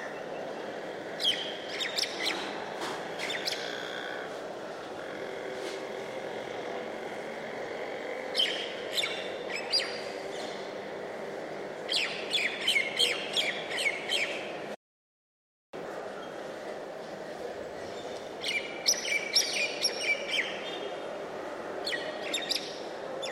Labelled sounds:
Common Myna (Acridotheres tristis)
- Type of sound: song